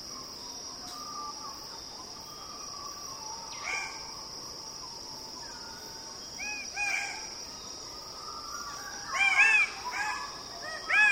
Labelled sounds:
Red Bird-of-paradise (Paradisaea rubra)
- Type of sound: call